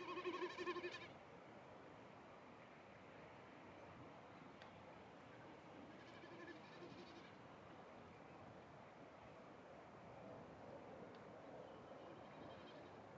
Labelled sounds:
Common Snipe (Gallinago gallinago)
- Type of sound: Flight courtship